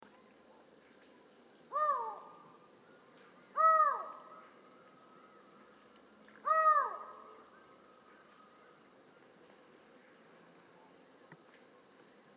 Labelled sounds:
Collared Forest Falcon (Micrastur semitorquatus)
- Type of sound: call
- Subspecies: naso
- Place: Tecuitata (pueblo), Nayarit, Mexico
- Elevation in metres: 500
- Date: 2019-04-28 06:04
- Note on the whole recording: not seen; for the primary individual, complete from the start of its dawn vocalizing; switches call type after 2:44